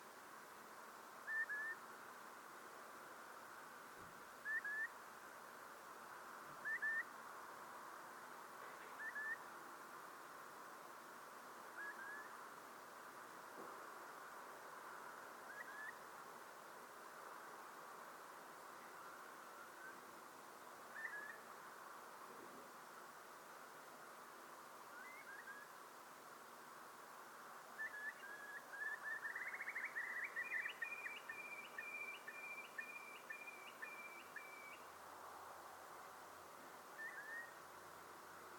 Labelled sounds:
Eurasian Curlew (Numenius arquata)
- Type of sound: nocturnal flight call
- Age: adult
- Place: Great Britain (near Kintore), Aberdeenshire, Scotland, United Kingdom
- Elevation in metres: 60
- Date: 2021-03-04 18:53
- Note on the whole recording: Tascam DR-40X recorder with parabolic microphone. Part of overnight recording. High pass filter 1000Hz 6db roll off